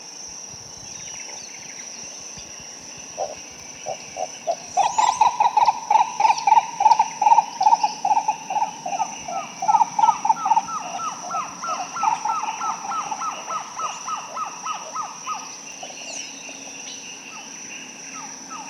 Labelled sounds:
Green Ibis (Mesembrinibis cayennensis)
- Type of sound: call
- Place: Gran Sabana southern side, Bolivar, Venezuela
- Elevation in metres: 800
- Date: 2002-07-30 07:30
- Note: ID certainty 100%. (Archiv. tape 156 side A track 13 seq. C)